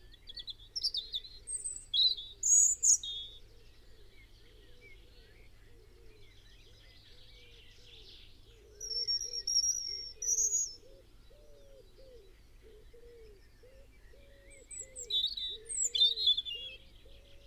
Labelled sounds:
European Robin (Erithacus rubecula)
- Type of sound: song